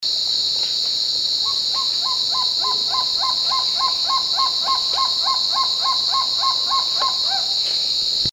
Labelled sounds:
Black-tailed Trogon (Trogon melanurus)
- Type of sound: song
- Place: Bosque Chorro La Campana - Solano, Caqueta, Colombia
- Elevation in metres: 120
- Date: 2022-02-16 06:30